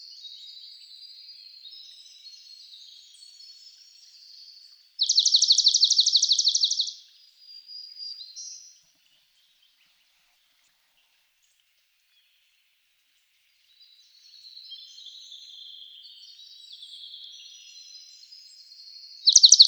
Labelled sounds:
Swamp Sparrow (Melospiza georgiana)
- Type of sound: song